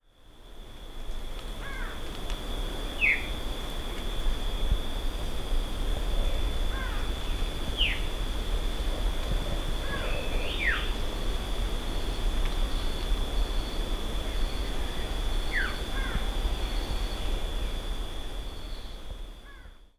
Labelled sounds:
Veery (Catharus fuscescens)
- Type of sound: call
- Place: Fazenda Água Limpa, Brasilia, Distrito Federal, Brazil
- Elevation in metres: 1100
- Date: 2019-12-15 11:30